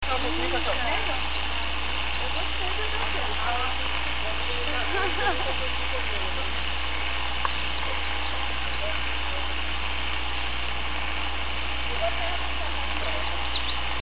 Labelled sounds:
Bananaquit (Coereba flaveola)
- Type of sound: song
- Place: Parque Nacional do Catimbau, Buíque, state of Pernambuco, Brazil
- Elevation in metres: 800
- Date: 2006-08-27 9:00